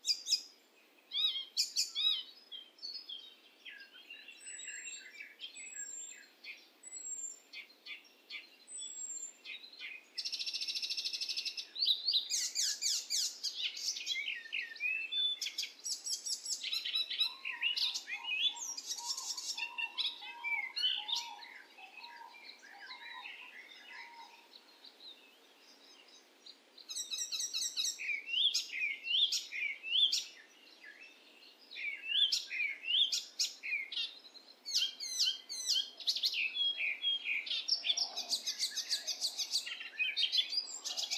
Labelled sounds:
Icterine Warbler (Hippolais icterina)
- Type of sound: song
- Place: Oder-Spree (near Storkow), Brandenburg, Germany
- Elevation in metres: 40
- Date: 2023-05-17 05:17